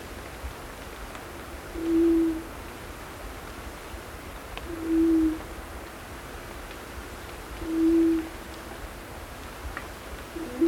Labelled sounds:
White-throated Quail-Dove (Zentrygon frenata)
- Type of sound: song